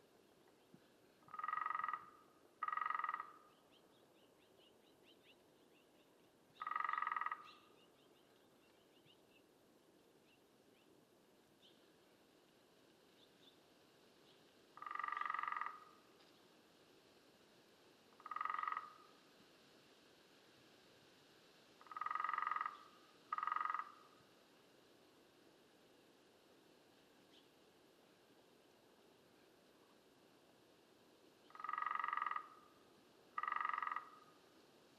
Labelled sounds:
Arizona Woodpecker (Leuconotopicus arizonae)
- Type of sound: drumming